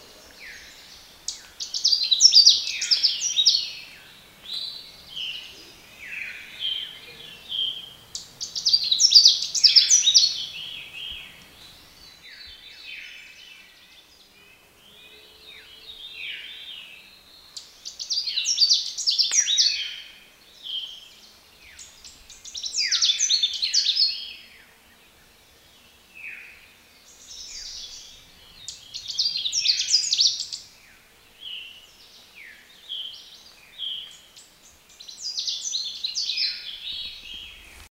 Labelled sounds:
Canada Warbler (Cardellina canadensis)
- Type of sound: song